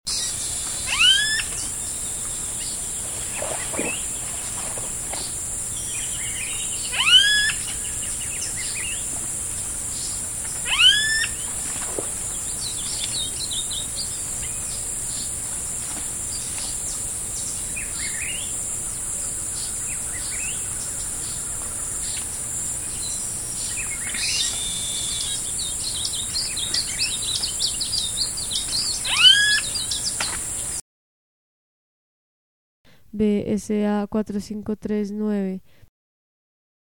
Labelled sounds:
Smooth-billed Ani (Crotophaga ani)